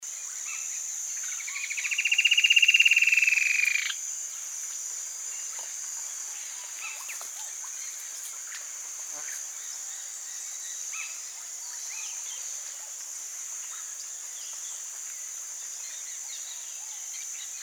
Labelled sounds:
Leaden Antwren (Myrmotherula assimilis)
- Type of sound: song
- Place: Isla Islandia, Loreto, Peru
- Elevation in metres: 80
- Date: 2013-07-31 09:30
- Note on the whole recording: Response to playback from a male (different than XC144799) between 1-2m up in low vine tangles on old river island